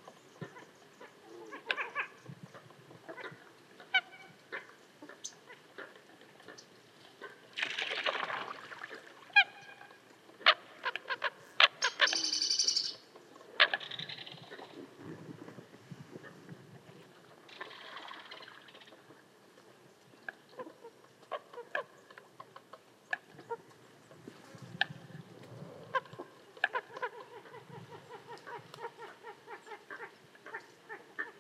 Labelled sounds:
American Coot (Fulica americana)